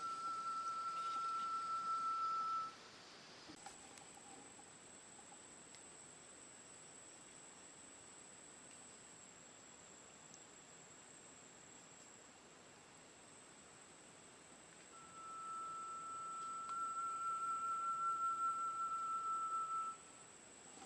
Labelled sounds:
Brazilian Tinamou (Crypturellus strigulosus)
- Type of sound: song